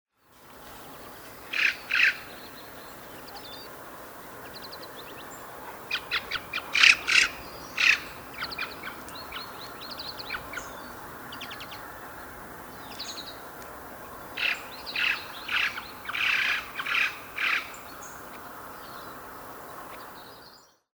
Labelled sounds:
Black-throated Magpie-Jay (Calocitta colliei)
- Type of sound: flight call
- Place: Tijuana River County Open Space Preserve, Sunset Ponds, San Diego County, California, United States
- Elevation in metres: 10
- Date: 2021-03-12 08:09
- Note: four flew by